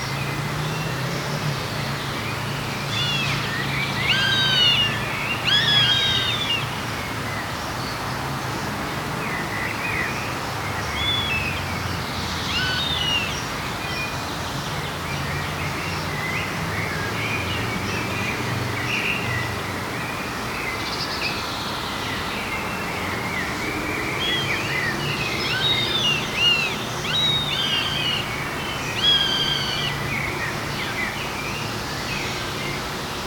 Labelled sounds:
Northern Goshawk (Accipiter gentilis)